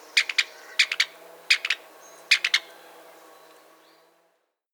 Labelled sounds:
Rufous-crowned Tody-Flycatcher (Poecilotriccus ruficeps)
- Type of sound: call
- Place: Ibagué, Tolima, Colombia
- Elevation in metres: 2100
- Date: 2020-07-21 08:30